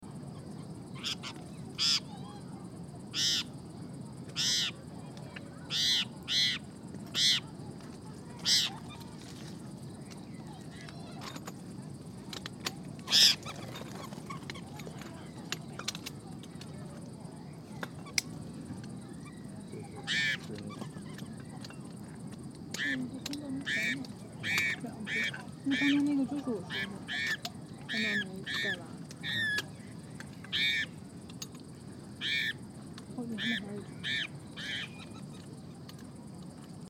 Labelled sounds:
Plain Laughingthrush (Pterorhinus davidi)
- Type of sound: begging call, call
- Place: Baiwangshan, Haidian, Beijing, China
- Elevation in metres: 150
- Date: 2022-09-12 10:00
- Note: sony A10 + omni mics